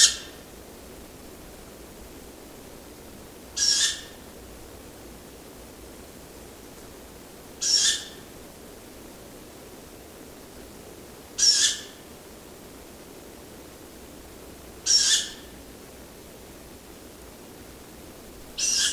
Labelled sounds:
Tawny Owl (Strix aluco)
- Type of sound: begging call